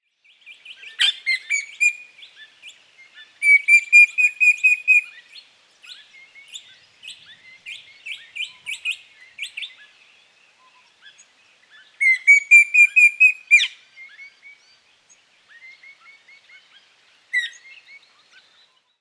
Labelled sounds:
Australian Ringneck (Barnardius zonarius)
- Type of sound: call, song
- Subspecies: barnardi
- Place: Bowra Station, near Cunnamulla, Queensland, Australia
- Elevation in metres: 200
- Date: 2015-10-15 09:30